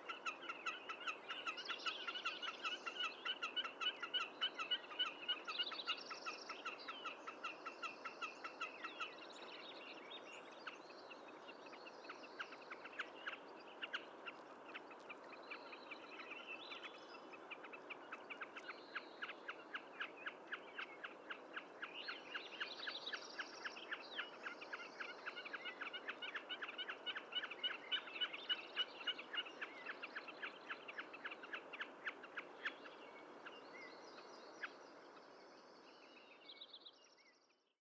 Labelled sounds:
Wilson's Snipe (Gallinago delicata)
- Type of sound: song